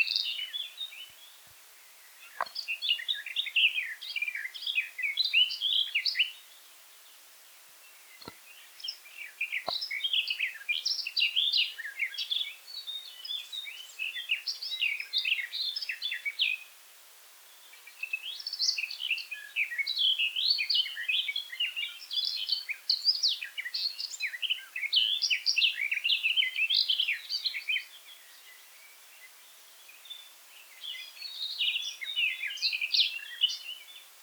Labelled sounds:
Garden Warbler (Sylvia borin)
- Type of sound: song